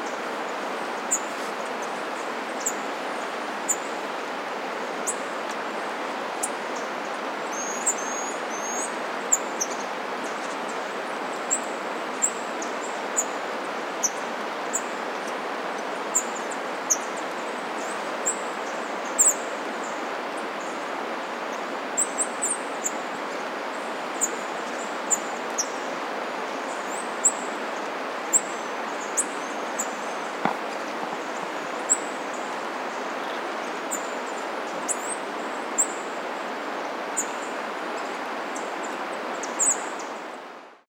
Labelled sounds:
Flame-faced Tanager (Tangara parzudakii)
- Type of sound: call
- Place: RE Cerro Plateado (west border) - Cordillera del Cóndor, Ecuador
- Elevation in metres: 2000
- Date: 2016-04-30 17:30